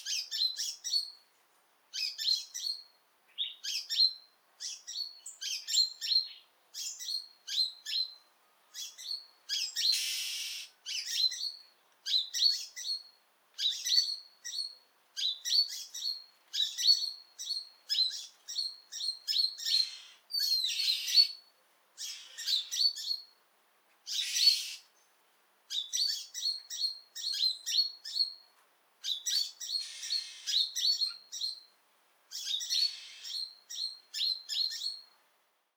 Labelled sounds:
Brown-throated Sunbird (Anthreptes malacensis)
- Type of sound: call